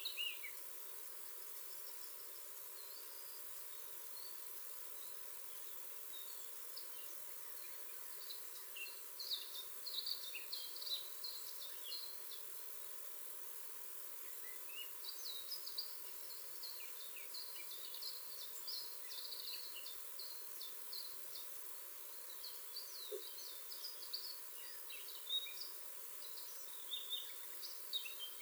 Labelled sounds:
Eurasian Blackcap (Sylvia atricapilla)
- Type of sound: song